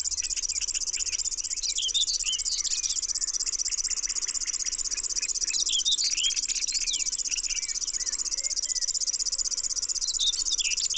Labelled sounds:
River Warbler (Locustella fluviatilis)
- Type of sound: song